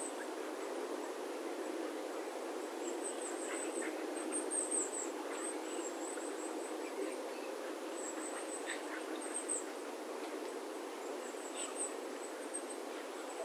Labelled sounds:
Goldcrest (Regulus regulus)
- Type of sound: call